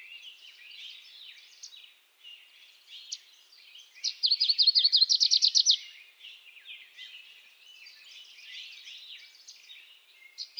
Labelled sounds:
Grace's Warbler (Setophaga graciae)